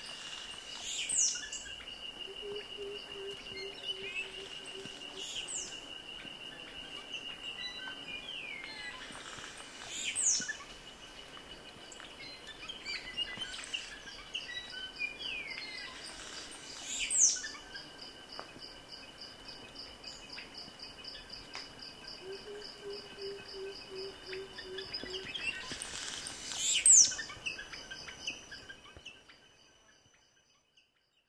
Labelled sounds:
Red-headed Malimbe (Malimbus rubricollis)
- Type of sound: song